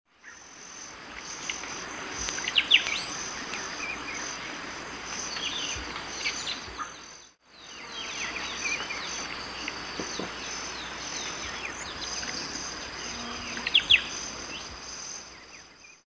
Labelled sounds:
Scrub Blackbird (Dives warczewiczi)
- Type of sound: subsong
- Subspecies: warczewiczi
- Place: Loja: below Guaiquichuma, Ecuador
- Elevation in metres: 750
- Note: Moore et al. 2013: Bird Sounds of Ecuador DVD. Interval halved